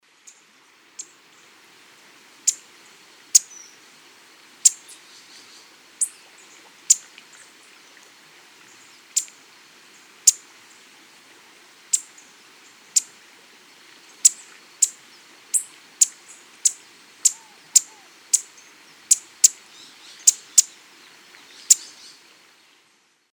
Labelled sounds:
Hooded Tanager (Nemosia pileata)
- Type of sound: call
- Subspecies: pileata
- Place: Palmeiras, Chapada Diamantina, Bahia., Brazil
- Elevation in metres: 800
- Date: 2002-07-17 07:03
- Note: Rio Preto. Caatinga. Calls of female. Male nearby